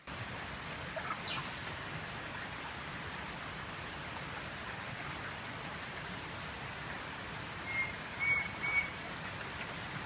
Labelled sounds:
White-bellied Antpitta (Grallaria hypoleuca)
- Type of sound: song
- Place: Quebrada La Quebradona, San Juan de Villalobos, Santa Rosa, Cauca, Colombia
- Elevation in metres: 1900
- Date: 2016-02-18 15:00
- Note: Sound was recorded with cellphone, the bird was inside of montane forest, was ver hard to see